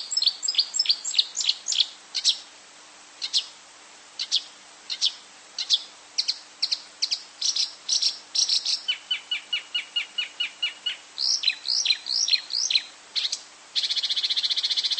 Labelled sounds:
Marsh Warbler (Acrocephalus palustris)
- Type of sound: song